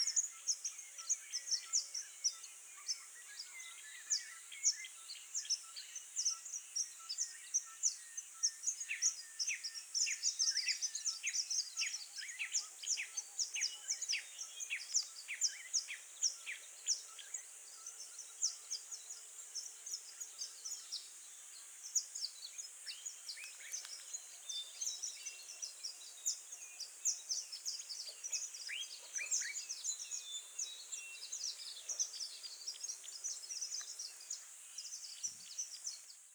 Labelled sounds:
Short-winged Cisticola (Cisticola brachypterus)
- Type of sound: call